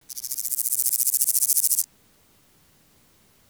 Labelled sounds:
Lesser Mottled Grasshopper (Stenobothrus stigmaticus)
- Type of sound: calling song
- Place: N.P.Veluwezoom, Beekhuizerhei, Netherlands
- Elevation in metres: 85
- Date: 1992-09-09